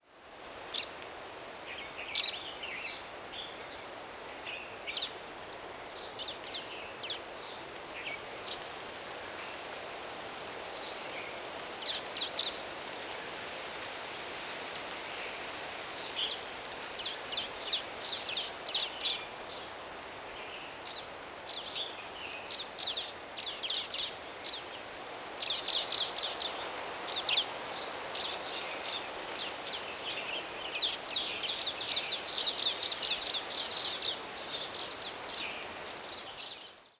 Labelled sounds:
Mauritius Grey White-eye (Zosterops mauritianus)
- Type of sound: call
- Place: Savanne Hiking Trail, Black River Gorges National Park, Savanne District, Mauritius
- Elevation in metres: 700
- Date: 2017-10-05 12:45